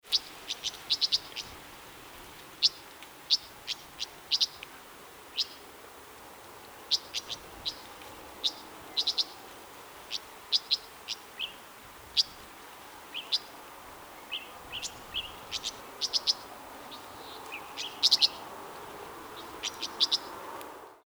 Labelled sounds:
Tawny Grassbird (Cincloramphus timoriensis)
- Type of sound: alarm call, call
- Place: Kurnell, New South Wales, Australia
- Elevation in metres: 0
- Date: 2016-11-18 11:30